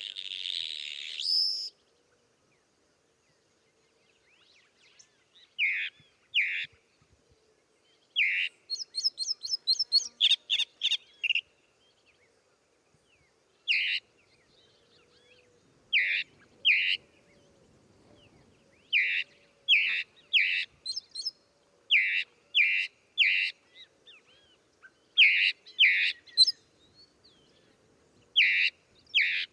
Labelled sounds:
Chalk-browed Mockingbird (Mimus saturninus)
- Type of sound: song